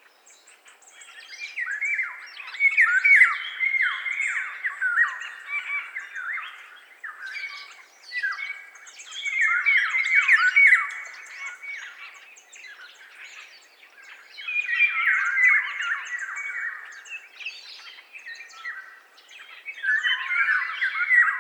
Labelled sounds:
Eurasian Golden Oriole (Oriolus oriolus)